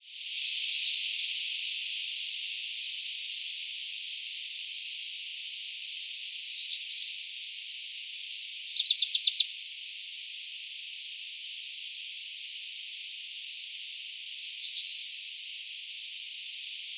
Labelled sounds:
Black Redstart (Phoenicurus ochruros)
- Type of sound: song
- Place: Asse, Vlaams-Brabant, Vlaanderen, Belgium
- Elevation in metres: 70
- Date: 2018-06-20 08:40
- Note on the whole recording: Habitat: edge of industrial area next to farmland Behavior: bird singing from rooftop